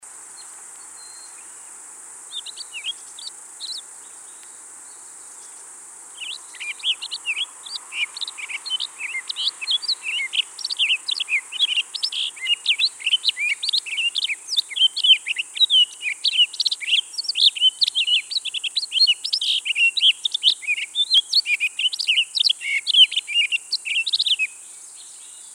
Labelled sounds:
Townsend's Solitaire (Myadestes townsendi)
- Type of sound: song
- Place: Tahoe National Forest. Jones Valley, United States
- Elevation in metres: 1900
- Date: 2000-06-16 10:26
- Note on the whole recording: Same bird as recorded in XC381718. Recorded directly beneath bird which was 30m up in bare tree. Wind noise filtered out